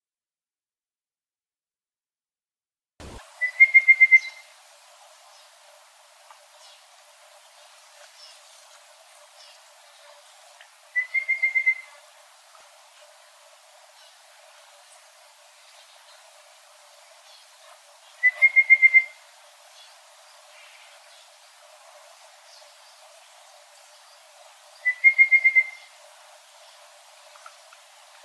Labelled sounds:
Red-browed Pardalote (Pardalotus rubricatus)
- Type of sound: call, song
- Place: Yarraden, Cook Shire, Queensland, Australia
- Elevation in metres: 90
- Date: 2022-08-04 13:00